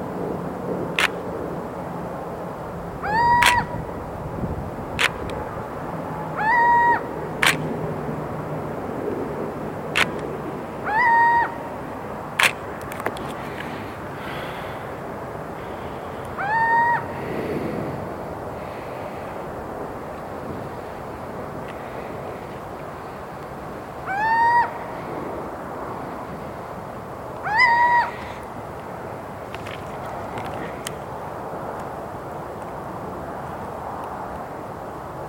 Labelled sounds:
Little Owl (Athene noctua)
- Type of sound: call